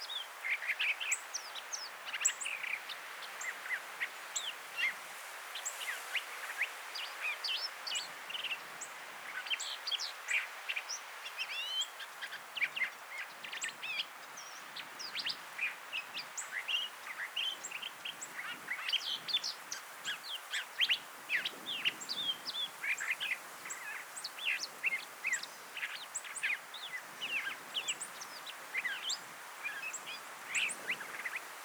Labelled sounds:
Curve-billed Thrasher (Toxostoma curvirostre)
- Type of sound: song